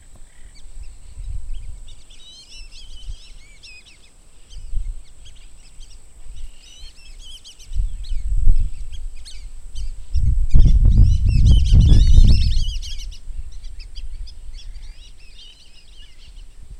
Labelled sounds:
Black-bellied Whistling Duck (Dendrocygna autumnalis)
- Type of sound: flight call
- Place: Arroyo Estacas, Federal, Entre Ríos, Argentina
- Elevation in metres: 50
- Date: 2021-11-20 09:00